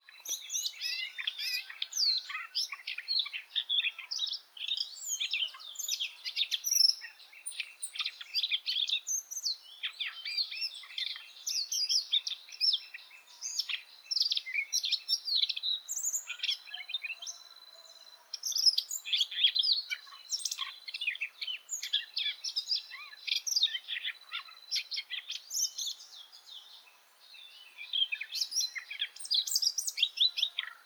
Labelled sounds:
Siberian Rubythroat (Calliope calliope)
- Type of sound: song
- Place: Luang Namtha (Ban Pha Poua), Luang Namtha, Laos
- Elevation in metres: 550
- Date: 2022-03-18 08:00